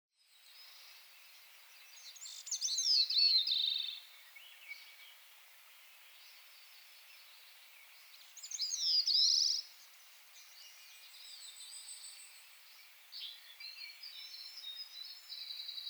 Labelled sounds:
Bicknell's Thrush (Catharus bicknelli)
- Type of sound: song
- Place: Mt Mansfield, Vermont, United States
- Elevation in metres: 1000
- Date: 2012-05-31 05:27